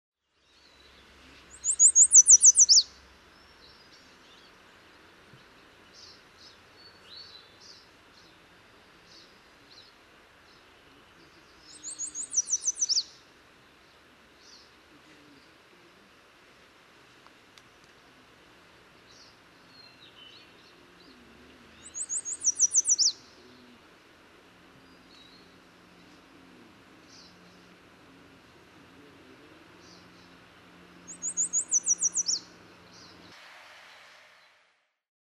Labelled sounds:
American Yellow Warbler (Setophaga aestiva)
- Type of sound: song
- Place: Bear Creek, Seward, Kenai Peninsula Borough, Alaska, United States
- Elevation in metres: 30
- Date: 2016-06-04 17:00